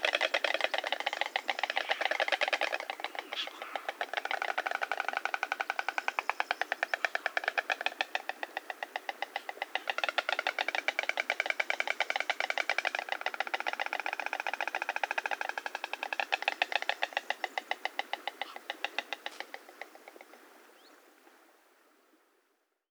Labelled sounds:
White Stork (Ciconia ciconia)
- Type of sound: call